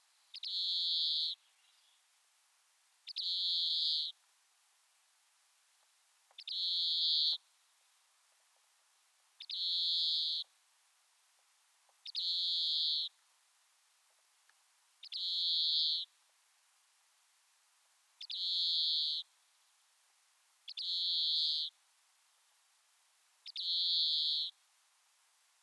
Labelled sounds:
European Greenfinch (Chloris chloris)
- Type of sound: song
- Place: Norsbo, Falun, Dalarna, Sweden
- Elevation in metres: 140
- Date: 1979-04-22 07:30
- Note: Song from the top of a spruce close to an open field. Cloudy and foggy weather, +5 degrees. (Old tape recording.)